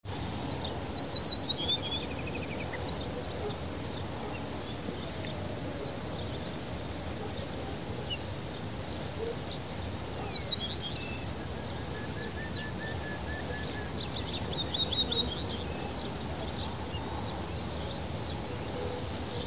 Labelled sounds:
Woodlark (Lullula arborea)
- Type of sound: song
- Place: Cuenca Alta del Manzanares (near Colmenar Viejo), Madrid, Comunidad de Madrid, Spain
- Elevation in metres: 1000
- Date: 2020-05-04 9:21